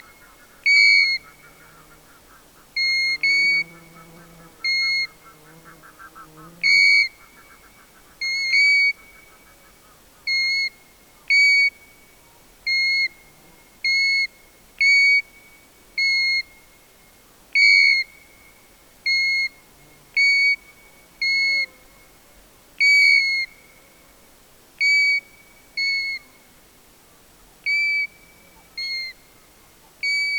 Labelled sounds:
European Golden Plover (Pluvialis apricaria)
- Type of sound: alarm call